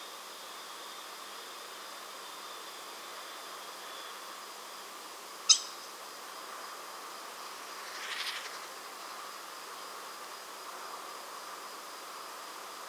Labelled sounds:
Common Starling (Sturnus vulgaris)
- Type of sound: alarm call, nocturnal flight call
- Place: Premià de Mar, Spain
- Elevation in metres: 0
- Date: 2022-09-13 05:00